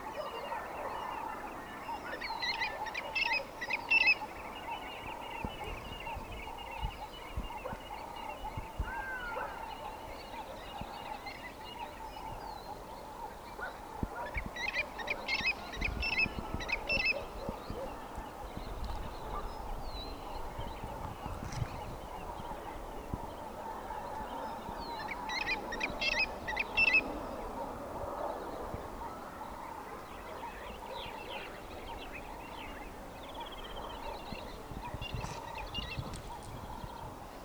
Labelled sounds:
Orange River Francolin (Scleroptila gutturalis)
- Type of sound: call